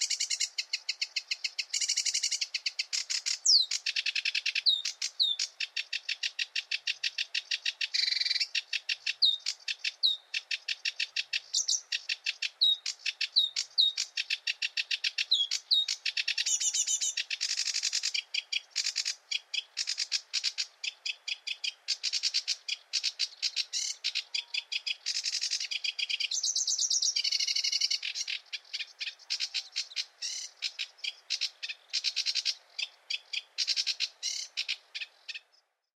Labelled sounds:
Sedge Warbler (Acrocephalus schoenobaenus)
- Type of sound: song